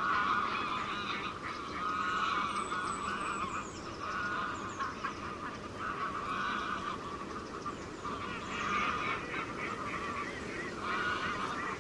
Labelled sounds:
White Wagtail (Motacilla alba)
- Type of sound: call